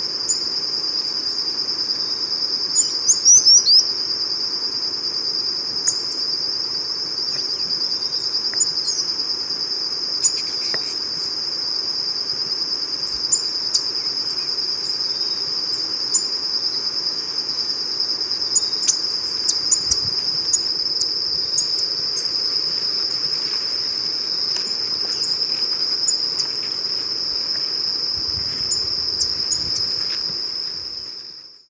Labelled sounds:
White-winged Tanager (Piranga leucoptera)
- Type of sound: song